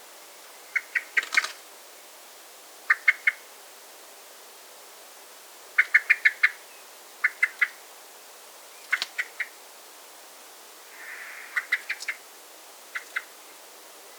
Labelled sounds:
Common Blackbird (Turdus merula)
- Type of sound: alarm call, call
- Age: adult
- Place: Straumsbukta SNI, Norway
- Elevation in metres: 10
- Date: 2021-04-25 06:00